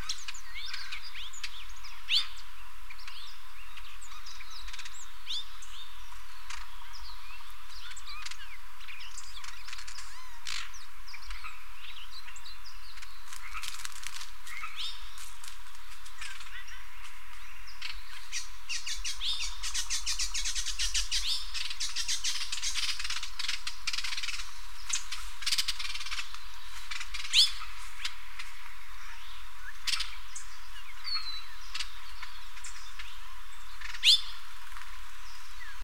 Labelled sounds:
Hooded Oriole (Icterus cucullatus)